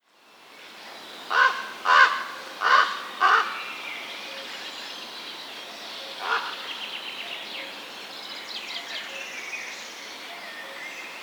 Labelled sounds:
Northern Raven (Corvus corax)
- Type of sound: call
- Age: adult, juvenile
- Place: Vartiokylänlahti, Helsinki, Uusimaa, Finland
- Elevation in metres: 0
- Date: 2020-06-08 10:00